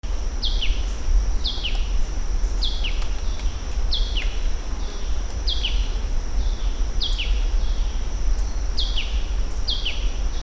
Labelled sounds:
Black-throated Shrike-Tanager (Lanio aurantius)
- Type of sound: call, call series
- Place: Laguna Lachuá National Park, Alta Verapaz, Guatemala
- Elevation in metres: 200
- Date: 1999-11-28